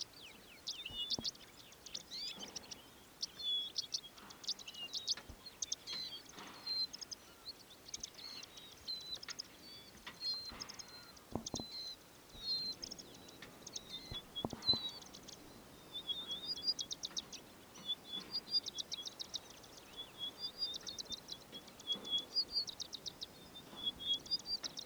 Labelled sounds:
Melodious Lark (Mirafra cheniana)